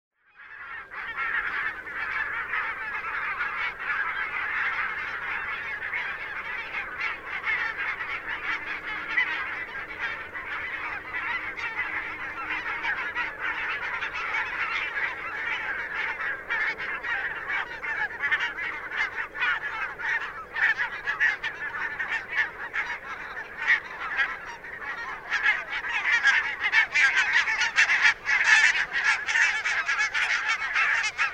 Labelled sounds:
Barnacle Goose (Branta leucopsis)
- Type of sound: call, flight call
- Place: Doelpolder, Doel, Oost-Vlaanderen, Belgium
- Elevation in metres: 0
- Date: 2021-01-03 09:00
- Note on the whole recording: Calls of a group in flight